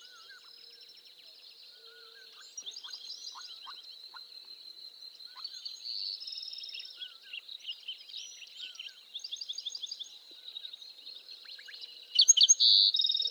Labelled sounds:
Common Poorwill (Phalaenoptilus nuttallii)